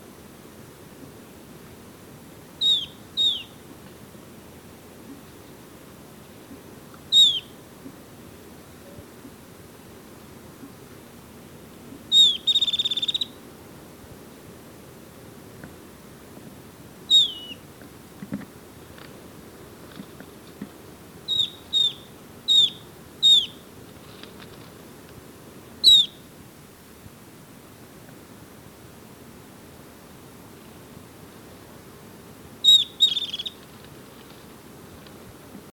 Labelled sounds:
Golden-faced Tyrannulet (Zimmerius chrysops)